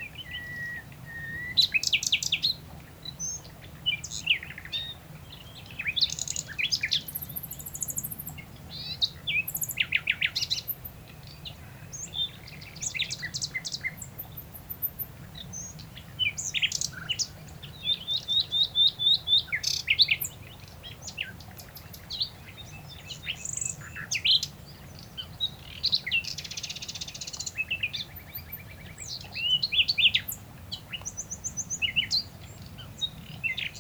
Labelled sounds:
Common Nightingale (Luscinia megarhynchos)
- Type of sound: song